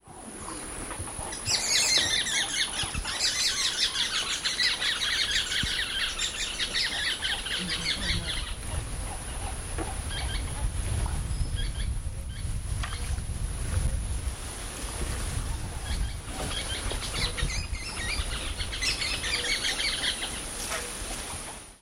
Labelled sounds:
Rusty-backed Spinetail (Cranioleuca vulpina)
- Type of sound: song
- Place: Los Llanos, Apure, Venezuela
- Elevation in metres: 90